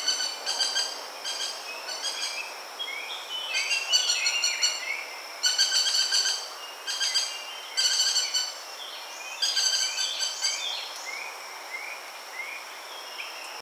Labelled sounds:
Yellow-faced Flameback (Chrysocolaptes xanthocephalus)
- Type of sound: song